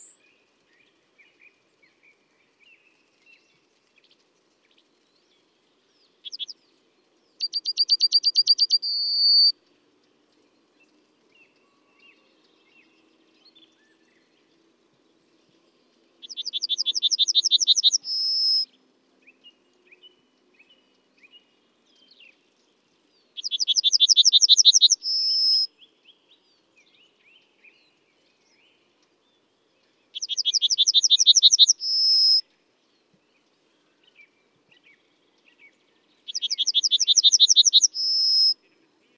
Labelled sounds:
Yellowhammer (Emberiza citrinella)
- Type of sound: song